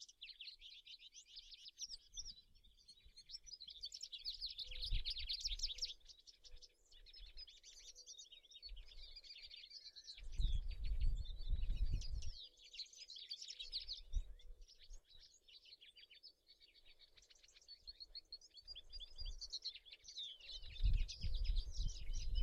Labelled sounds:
Lawrence's Goldfinch (Spinus lawrencei)
- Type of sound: song